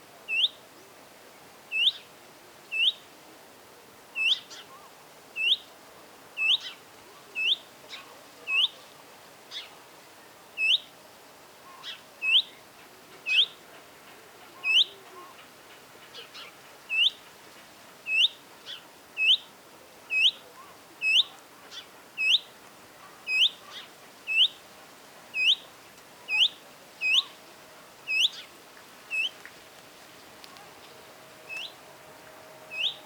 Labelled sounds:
Common Redstart (Phoenicurus phoenicurus)
- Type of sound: call